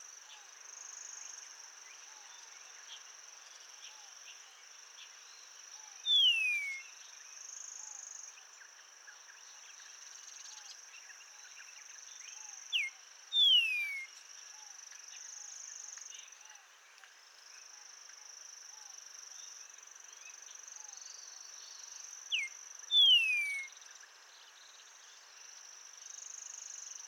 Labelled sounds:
Cinnamon-bellied Saltator (Saltator grandis)
- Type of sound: song